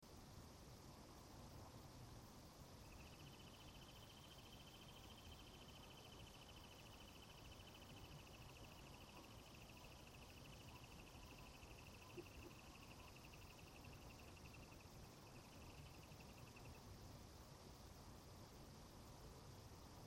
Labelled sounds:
Black-tailed Crake (Zapornia bicolor)
- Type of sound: call
- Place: Kechuperi, West Sikkim, Sikkim, India
- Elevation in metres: 1800
- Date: 2016-01-16 05:00
- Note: The bird was calling from the direction of Chozo before dawn